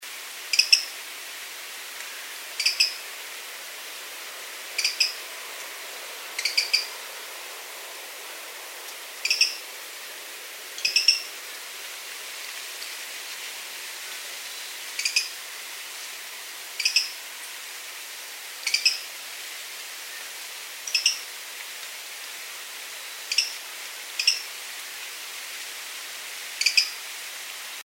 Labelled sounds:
Drab-breasted Bamboo Tyrant (Hemitriccus diops)
- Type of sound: call
- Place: Parque Natural do Caraça, MG, Brazil
- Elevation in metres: 1250
- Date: 2004-06-02 12:00